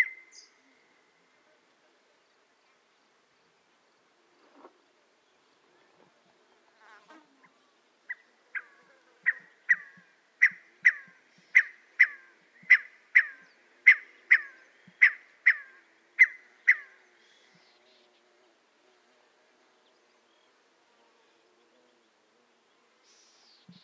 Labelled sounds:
Scaled Quail (Callipepla squamata)